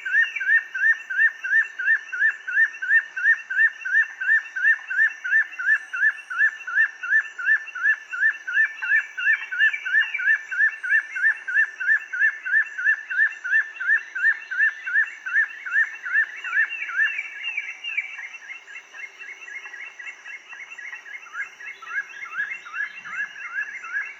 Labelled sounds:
Spotted Puffbird (Bucco tamatia)
- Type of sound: song